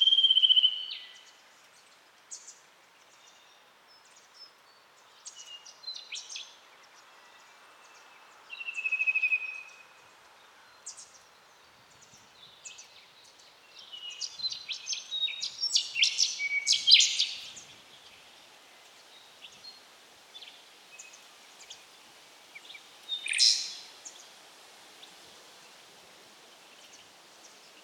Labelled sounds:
Rufous Songlark (Cincloramphus mathewsi)
- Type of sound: song